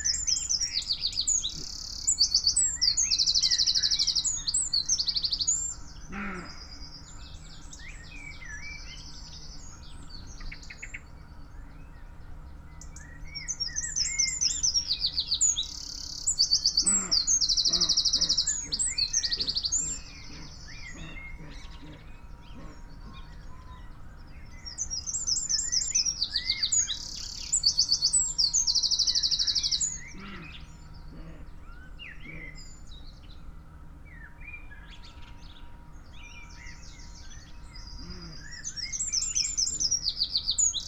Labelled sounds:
Eurasian Wren (Troglodytes troglodytes)
- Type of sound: song